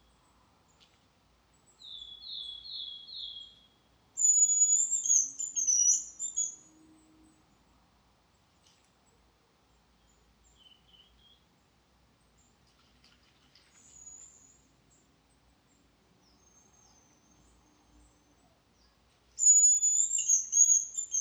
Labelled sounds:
Hazel Grouse (Tetrastes bonasia)